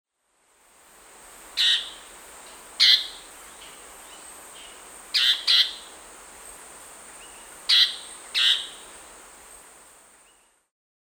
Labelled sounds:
Western Woodhaunter (Automolus virgatus)
- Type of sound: alarm call, alarm calls
- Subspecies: assimilis
- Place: Esmeraldas: Playa de Oro, village and vicinity, Río Santiago, Ecuador
- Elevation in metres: 60
- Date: 1996-03-07